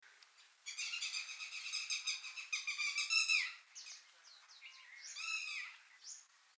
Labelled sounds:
Red-wattled Lapwing (Vanellus indicus)
- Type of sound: call
- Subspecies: indicus
- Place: Rajkot, Rajkot, Gujarat, India
- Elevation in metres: 150
- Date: 2018-12-02 10:00